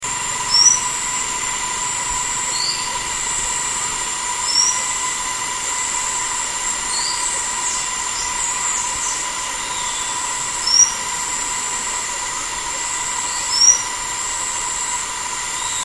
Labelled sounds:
Olive-backed Flowerpecker (Prionochilus olivaceus)
- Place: PICOP, Bislig, Mindanao, Philippines
- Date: 2009-05-04 06:00